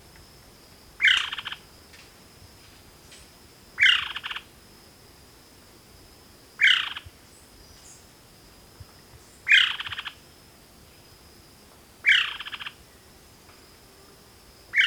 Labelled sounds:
Masked Trogon (Trogon personatus)
- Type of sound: call